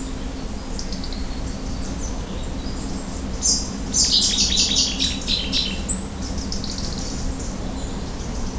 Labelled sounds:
Cetti's Warbler (Cettia cetti)
- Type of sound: call, song
- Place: Vila Nova de Cacela (near Tavira), Vila Real de Santo António, Faro, Portugal
- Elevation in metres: 0
- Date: 2018-11-02 17:13